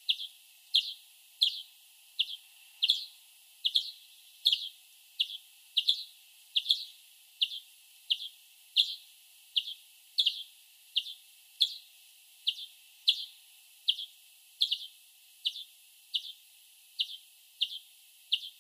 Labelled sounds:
European Greenfinch (Chloris chloris)